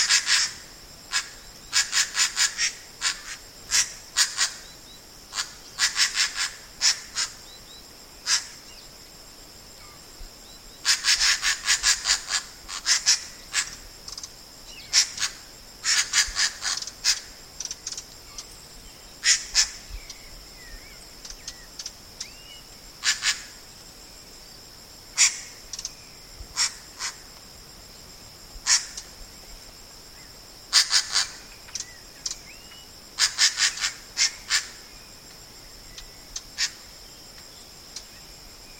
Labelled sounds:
Band-backed Wren (Campylorhynchus zonatus)
- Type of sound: song